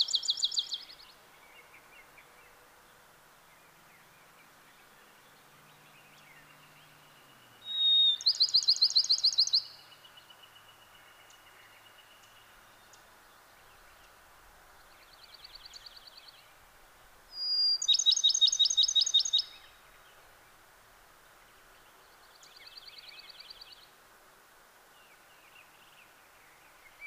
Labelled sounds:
Bachman's Sparrow (Peucaea aestivalis)
- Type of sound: song